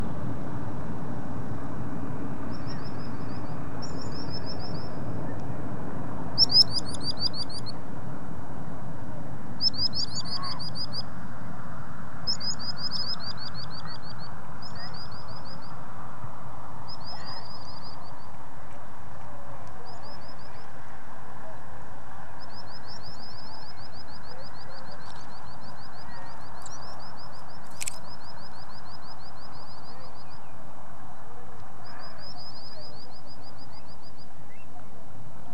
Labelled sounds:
Common Sandpiper (Actitis hypoleucos)
- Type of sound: nocturnal flight call
- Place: Harper's Island, County Cork, Ireland
- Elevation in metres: 0
- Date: 2021-07-17 02:00